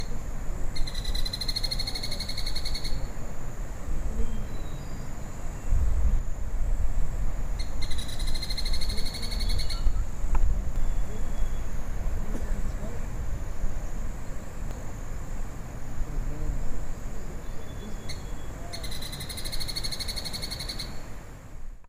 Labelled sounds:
Crimson-breasted Woodpecker (Dryobates cathpharius)
- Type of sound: call
- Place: Trongsa, Trongsa, Bhutan
- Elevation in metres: 2200
- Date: 2019-05-18 13:30